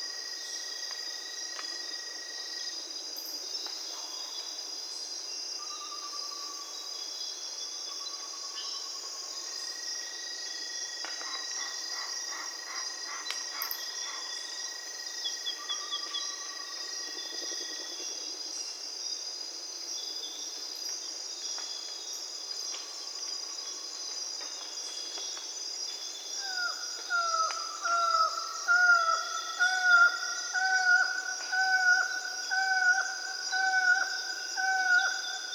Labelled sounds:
Slaty-backed Forest Falcon (Micrastur mirandollei)
- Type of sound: song